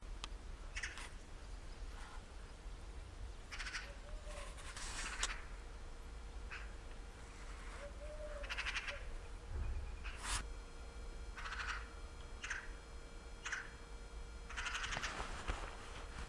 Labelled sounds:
Eurasian Magpie (Pica pica)
- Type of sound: call
- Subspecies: pica
- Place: Gmina Kęty (near Kęty), Powiat oświęcimski, Małopolskie, Poland
- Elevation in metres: 280
- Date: 2021-12-21 9:20